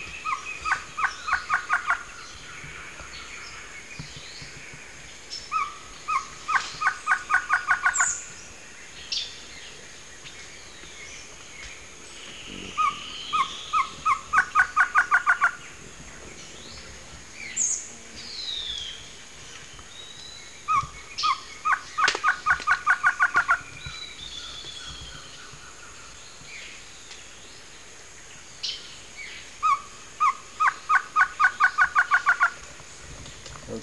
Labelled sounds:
Blackish-grey Antshrike (Thamnophilus nigrocinereus)